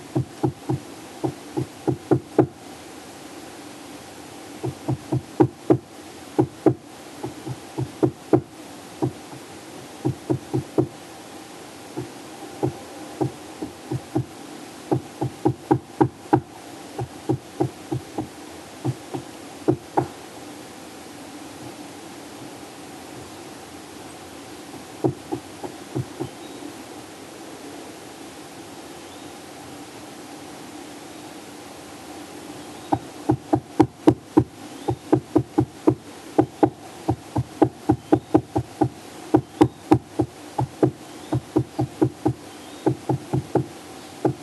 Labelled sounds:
Black Woodpecker (Dryocopus martius)
- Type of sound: drumming